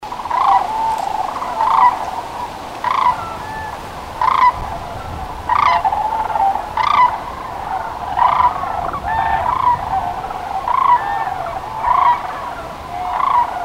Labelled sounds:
Sandhill Crane (Antigone canadensis)
- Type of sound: call
- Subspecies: tabida
- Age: juvenile
- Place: Blythe Ferry Goose Management Area, Birchwood, Tennessee, United States
- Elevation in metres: 120
- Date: 2011-11-30
- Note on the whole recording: High pitched, nasal whistles are juveniles